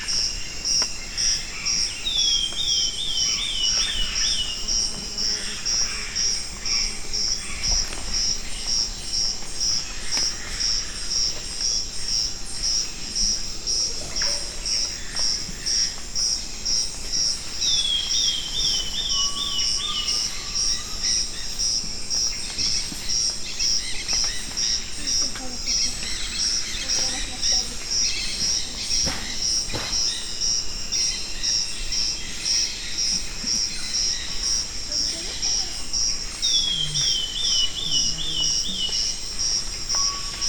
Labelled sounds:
Chestnut-crowned Becard (Pachyramphus castaneus)
- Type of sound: song
- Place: CM2, PE (Cocha F3), Peru
- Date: 2007-11-24 05:38
- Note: track T1571. Habitat: Riverine forest. Weather: ?. Id-ed by: Voice. Sex of main vocalizer: ?